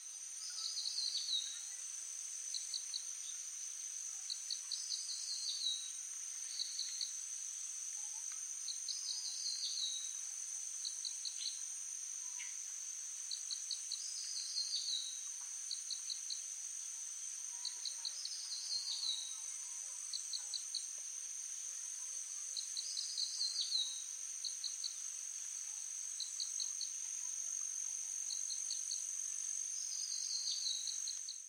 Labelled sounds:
Green Crombec (Sylvietta virens)
- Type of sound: song
- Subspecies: tando
- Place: Symphonies Naturelles, Kinshasa, Congo (Democratic Republic)
- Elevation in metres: 300
- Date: 2016-06-04 09:30
- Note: Fairly distant bird singing in forest